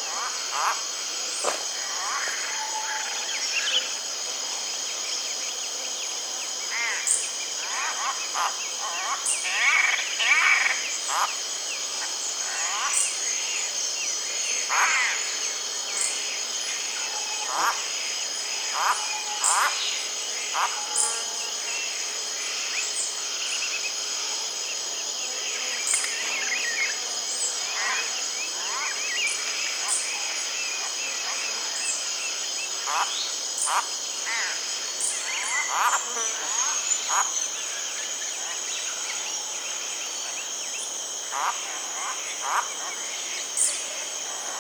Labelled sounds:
Broad-billed Roller (Eurystomus glaucurus)
- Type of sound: call